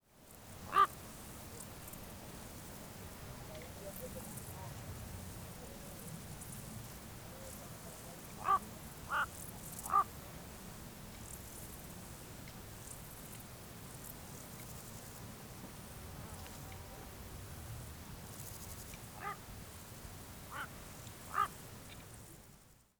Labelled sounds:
Northern Raven (Corvus corax)
- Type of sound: flight call
- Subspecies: hispanus
- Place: Bola del Mundo, Comunidad de Madrid, Spain
- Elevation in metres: 2300
- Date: 2016-08-14 15:00